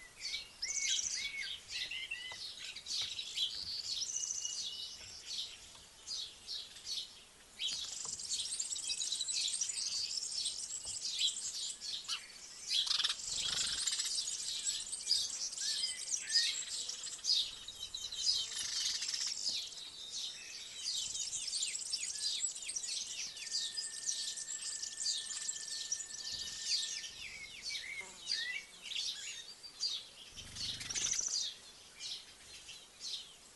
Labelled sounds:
House Sparrow (Passer domesticus)